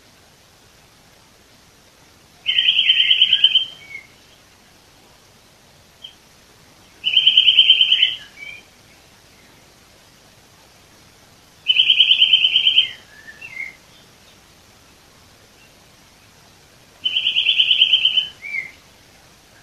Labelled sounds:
Eurasian Nuthatch (Sitta europaea)
- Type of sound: song